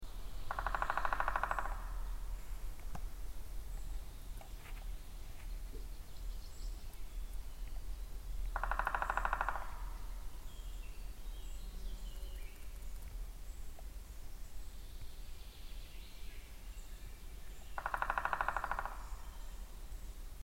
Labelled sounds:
Eurasian Three-toed Woodpecker (Picoides tridactylus)
- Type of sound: drumming
- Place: Bialowieza Forest, Poland
- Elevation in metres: 100